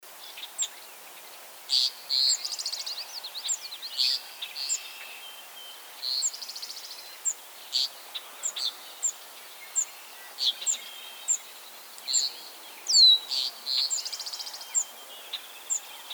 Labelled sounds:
Field Sparrow (Spizella pusilla)
- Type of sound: begging call
- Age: juvenile
- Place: Pratts Wayne Woods FP East, DuPage County, Illinois, United States
- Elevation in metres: 240
- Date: 2016-07-02 06:24